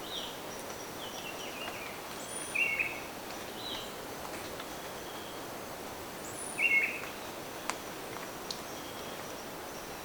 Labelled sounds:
Grey-breasted Wood Wren (Henicorhina leucophrys)
- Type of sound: call